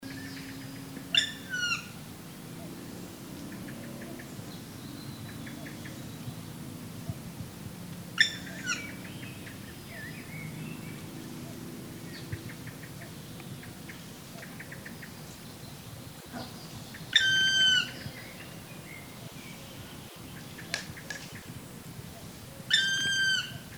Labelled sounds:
Black Woodpecker (Dryocopus martius)
- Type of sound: call, flight call
- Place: Teglstrup Hegn, Denmark
- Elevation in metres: 25
- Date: 1982-06-03